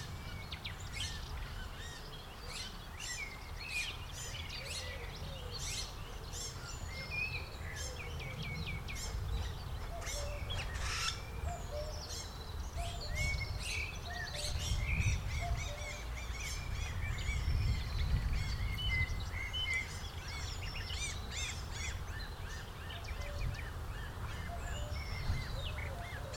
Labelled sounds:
Iberian Magpie (Cyanopica cooki)
- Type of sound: call